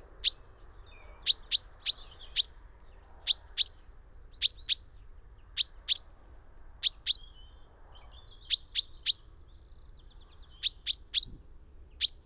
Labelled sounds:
Common Chaffinch (Fringilla coelebs)
- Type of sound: call